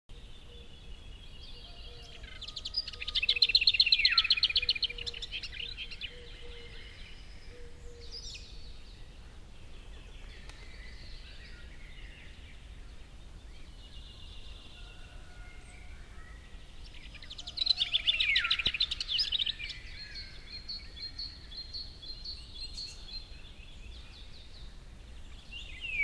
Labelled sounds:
Lesser Whitethroat (Curruca curruca)
- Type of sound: song
- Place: Oder-Spree (near Tauche), Brandenburg, Germany
- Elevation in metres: 70
- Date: 2016-06-11 04:45